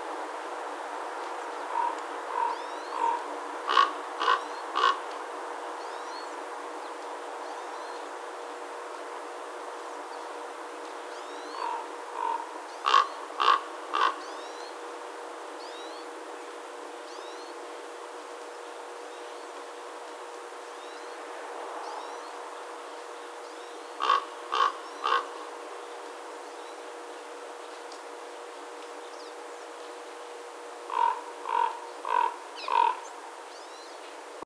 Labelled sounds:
Northern Raven (Corvus corax)
- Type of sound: call